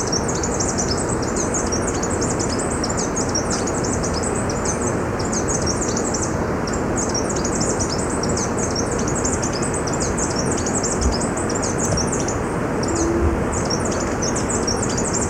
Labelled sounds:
Blue-backed Conebill (Conirostrum sitticolor)
- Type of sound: song